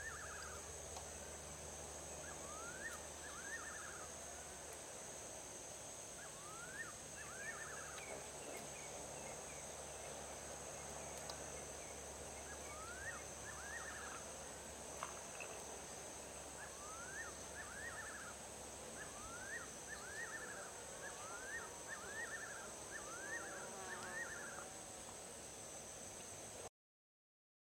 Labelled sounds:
Fiery-necked Nightjar (Caprimulgus pectoralis)
- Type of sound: song